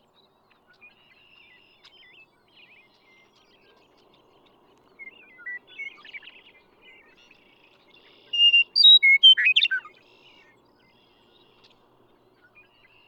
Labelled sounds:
Western Meadowlark (Sturnella neglecta)
- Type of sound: song